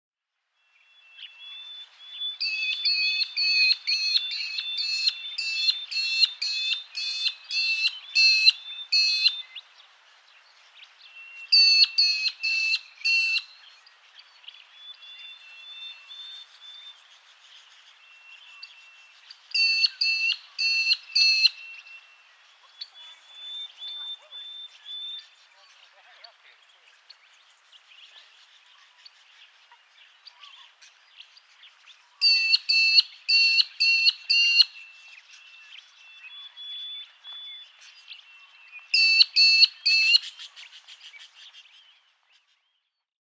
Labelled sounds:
Magpie-lark (Grallina cyanoleuca)
- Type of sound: song
- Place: Mount Wood Homestead area, Sturt NP, New South Wales, Australia
- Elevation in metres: 130
- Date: 2020-08-28 09:30